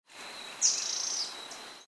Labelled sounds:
Cinnamon Flycatcher (Pyrrhomyias cinnamomeus)
- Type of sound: song
- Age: adult
- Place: DCS Campoalegre - Carretera entrada San Vicente, Santa Rosa de Cabal, Risaralda, Colombia
- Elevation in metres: 2600
- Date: 2023-07-16 07:00